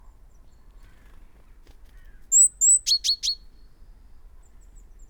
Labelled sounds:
Great Tit (Parus major)
- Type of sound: call
- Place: Ryedale District (near West Lutton), North Yorkshire, England, United Kingdom
- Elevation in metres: 100
- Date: 2016-01-03 09:02